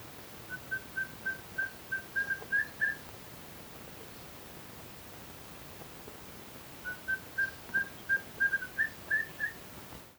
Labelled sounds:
Wing-barred Piprites (Piprites chloris)
- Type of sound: song
- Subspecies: chloris
- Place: PE Intervales, Ribeirao Grande-SP, São Paulo, Brazil
- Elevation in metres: 950
- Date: 2023-03-12 10:00